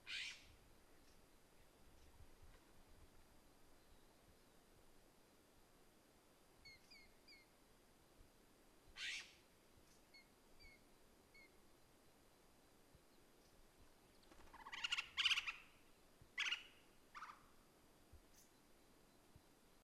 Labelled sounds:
Northern Flicker (Colaptes auratus)
- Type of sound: call